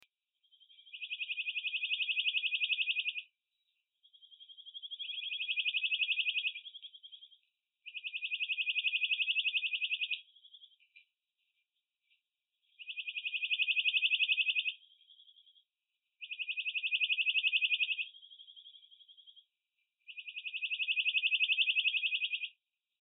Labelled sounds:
Chinese Nuthatch (Sitta villosa)
- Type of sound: song
- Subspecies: villosa
- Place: Taishitun, Beijing, Beijing Shi, China
- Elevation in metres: 170
- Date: 2019-02-23 11:00
- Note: Two birds were singing together